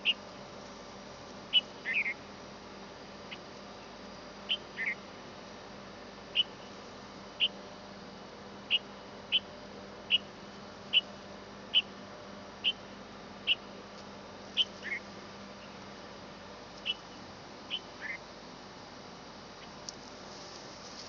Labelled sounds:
Red-vented Bulbul (Pycnonotus cafer)